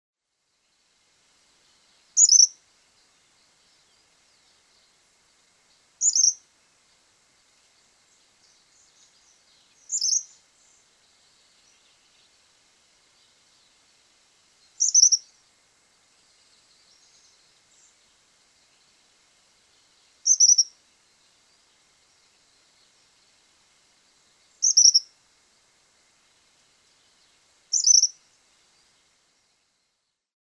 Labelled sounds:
Tropical Kingbird (Tyrannus melancholicus)
- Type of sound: call
- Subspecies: melancholicus
- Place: Reserva Otamendi, Campana, Buenos Aires, Argentina
- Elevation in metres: 20
- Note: One bird in a tree branch top